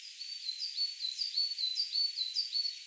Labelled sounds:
Japanese Tit (Parus minor)
- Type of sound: song
- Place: Nagasaki, Nagasaki, Japan
- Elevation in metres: 80
- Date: 2023-12-01 03:00